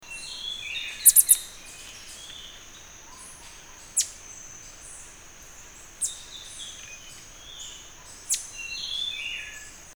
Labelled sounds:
Scarlet-and-white Tanager (Chrysothlypis salmoni)
- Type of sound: call
- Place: Trail to the Rio Mira 4 km. west of Alto Tambo, Esmeraldas, Ecuador
- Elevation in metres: 600
- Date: 2011-07-30 09:30
- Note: natural vocalization; calls from a male bird